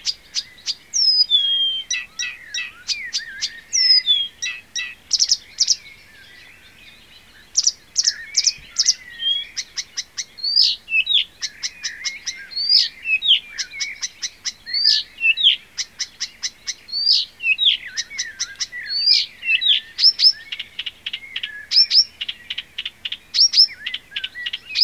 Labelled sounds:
Blyth's Reed Warbler (Acrocephalus dumetorum)
- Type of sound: song